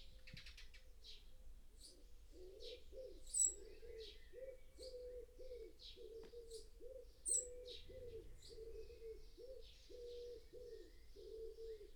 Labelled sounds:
Eurasian Wren (Troglodytes troglodytes)
- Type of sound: call